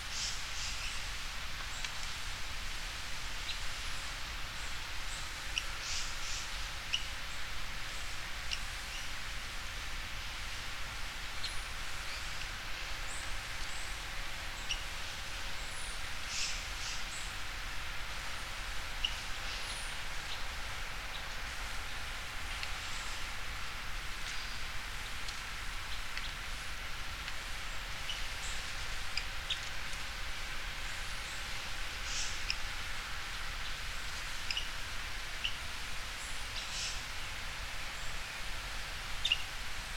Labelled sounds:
Eared Pygmy Tyrant (Myiornis auricularis)
- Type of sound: call